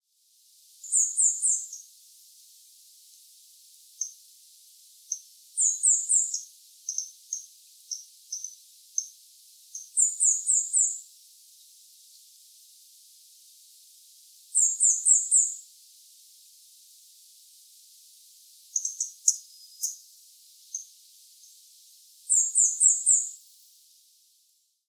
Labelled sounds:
Fire-breasted Flowerpecker (Dicaeum ignipectus)
- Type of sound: call
- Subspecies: dolichorhynchum
- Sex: male
- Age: adult
- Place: Gohtong Jaya, Pahang, Malaysia
- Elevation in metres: 950
- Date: 2024-01-17 09:30